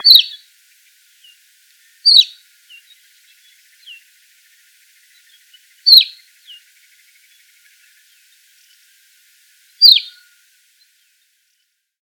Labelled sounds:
Kalahari Scrub Robin (Cercotrichas paena)
- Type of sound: song
- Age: adult
- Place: City of Matlosana (near Klerksdorp), Southern DC, North West, South Africa
- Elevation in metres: 1400
- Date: 2021-05-19 08:00
- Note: Caling from thorn trees